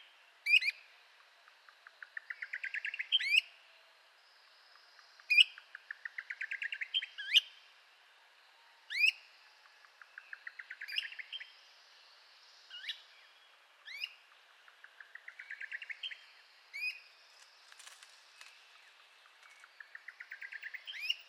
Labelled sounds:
Nutting's Flycatcher (Myiarchus nuttingi)
- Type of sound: dawn song